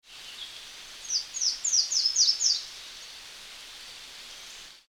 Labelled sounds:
Slate-throated Whitestart (Myioborus miniatus)
- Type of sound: song
- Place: Cock-of-the-Rock Lodge, San Pedro, Pilcopata Road, Dpto. Cusco, Peru
- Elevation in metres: 1400
- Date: 2016-12-24